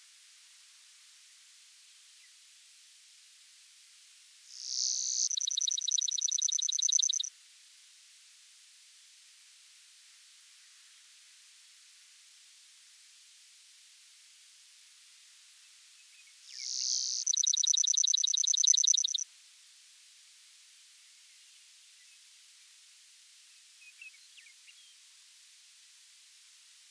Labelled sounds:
Brewer's Sparrow (Spizella breweri)
- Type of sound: song
- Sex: male
- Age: adult
- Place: Criterion Ranch, BLM, Wasco County, Oregon, United States
- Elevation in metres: 950
- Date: 2021-05-22 11:19